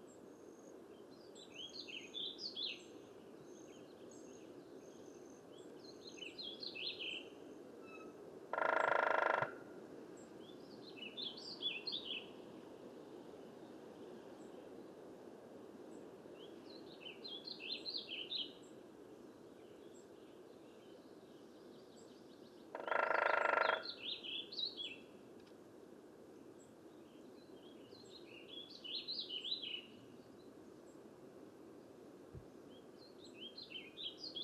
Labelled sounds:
Hairy Woodpecker (Leuconotopicus villosus)
- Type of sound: drumming